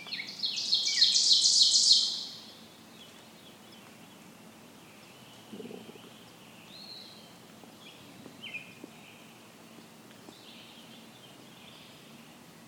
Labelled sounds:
Ovenbird (Seiurus aurocapilla)
- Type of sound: song